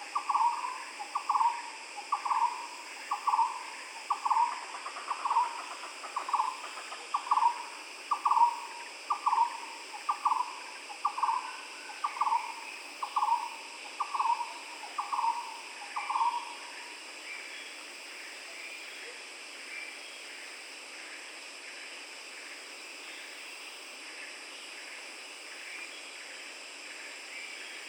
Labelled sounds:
Black-browed Barbet (Psilopogon oorti)
- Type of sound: song